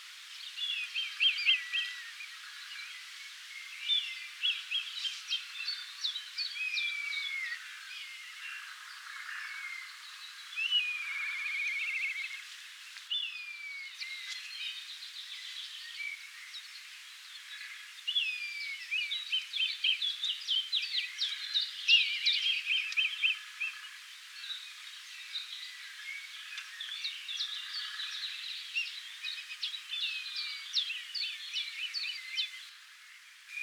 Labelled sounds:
Red Kite (Milvus milvus)
- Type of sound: call